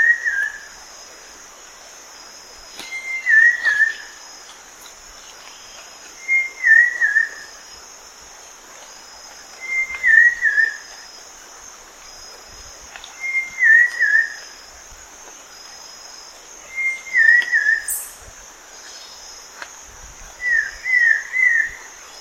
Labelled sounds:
Rufous-tailed Shama (Copsychus pyrropygus)
- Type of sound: song